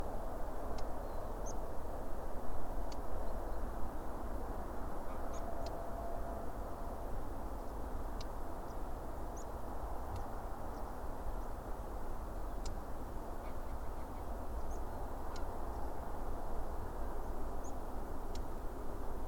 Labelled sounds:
Sedge Warbler (Acrocephalus schoenobaenus)
- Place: Umeå, Umeå Municipality, Västerbottens län, Sweden
- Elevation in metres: 10
- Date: 2022-08-31 07:30